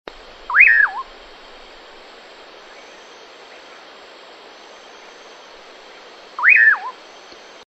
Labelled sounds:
Pauraque (Nyctidromus albicollis)
- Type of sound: song
- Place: Trairi, Trairi, Ceara, Brazil
- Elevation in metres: 70
- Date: 2013-01-21 19:30